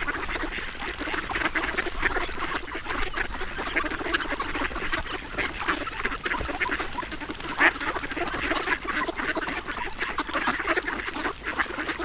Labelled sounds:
Mallard (Anas platyrhynchos)
- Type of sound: call